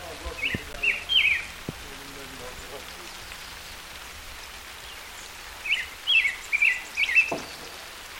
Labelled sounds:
Golden Grosbeak (Pheucticus chrysogaster)
- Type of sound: song
- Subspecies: chrysogaster
- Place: San Pablo Province, Cajamarca, Peru
- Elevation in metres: 2000
- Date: 2014-05-15 13:00